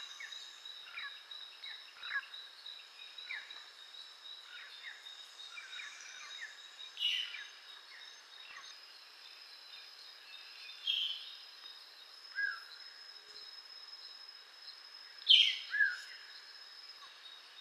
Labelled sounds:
Tschudi's Woodcreeper (Xiphorhynchus chunchotambo)
- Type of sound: call